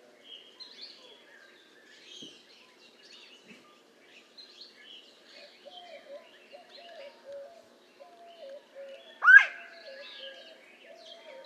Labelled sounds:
White-winged Dove (Zenaida asiatica)
- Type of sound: song